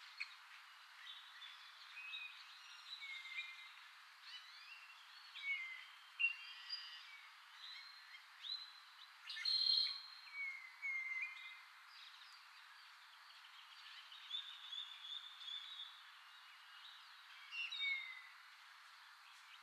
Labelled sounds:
Red-winged Blackbird (Agelaius phoeniceus)